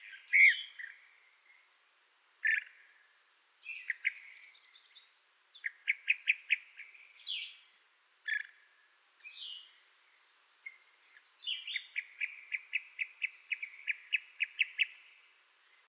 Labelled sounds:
Brown-crested Flycatcher (Myiarchus tyrannulus)
- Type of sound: call